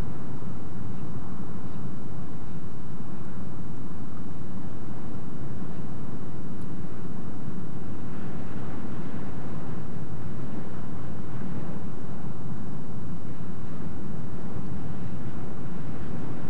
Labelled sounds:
Common Snipe (Gallinago gallinago)
- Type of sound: nocturnal flight call